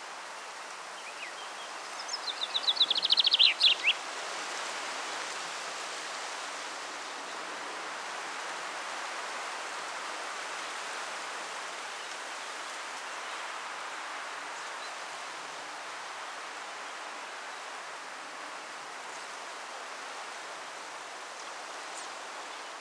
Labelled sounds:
Common Chaffinch (Fringilla coelebs)
- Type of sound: song